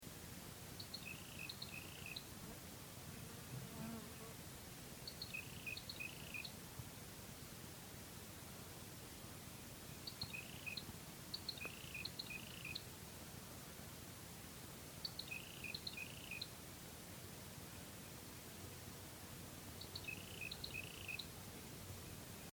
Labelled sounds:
Red-capped Robin (Petroica goodenovii)
- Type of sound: song
- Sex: male
- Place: Paynes Find, Western Australia, Australia
- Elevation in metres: 400
- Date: 2013-11-06 07:30